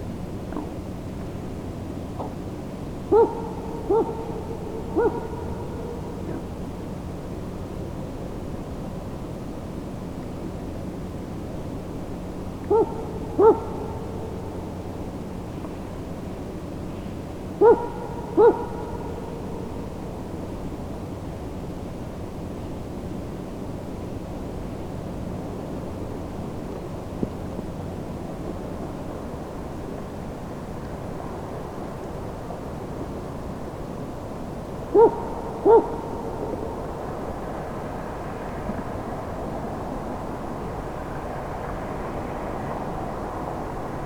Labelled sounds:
Ural Owl (Strix uralensis)